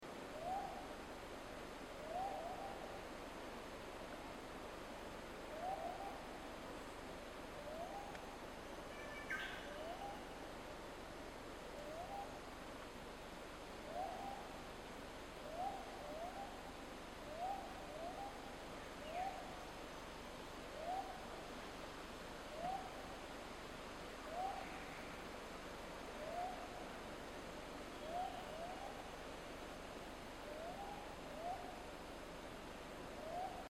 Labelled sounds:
Brown Cuckoo-Dove (Macropygia phasianella)
- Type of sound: call
- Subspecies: phasianella
- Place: Bilambil Heights, Tweed Shire Council, New South Wales, Australia
- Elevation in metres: 130
- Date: 2016-12-31 08:00
- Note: Two birds calling from rainforest